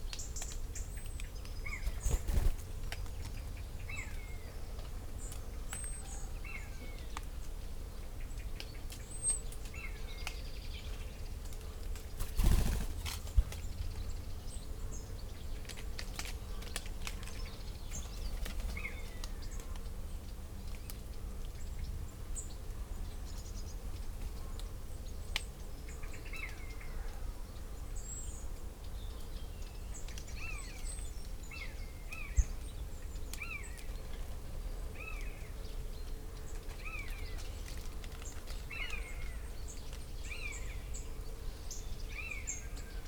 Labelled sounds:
Common Buzzard (Buteo buteo)
- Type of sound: call, flight call
- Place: Ryedale District (near West Lutton), North Yorkshire, England, United Kingdom
- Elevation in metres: 100
- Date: 2018-11-18 07:54